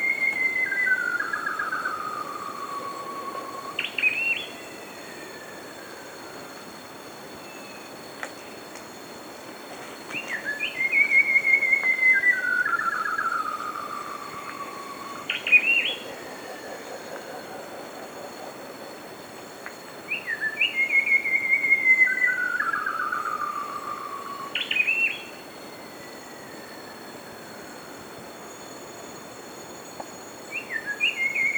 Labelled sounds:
White-browed Shama (Copsychus luzoniensis)
- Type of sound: song